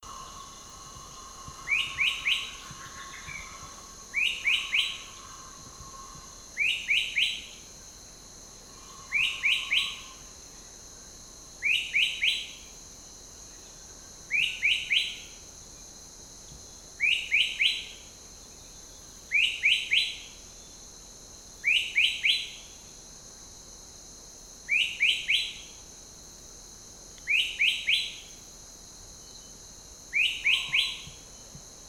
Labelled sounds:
Dusky Long-tailed Cuckoo (Cercococcyx mechowi)
- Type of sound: song
- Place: Bwindi Impenetrable National Park, Kanungu, Western Region, Uganda
- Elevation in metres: 1800
- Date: 2020-03-06 08:30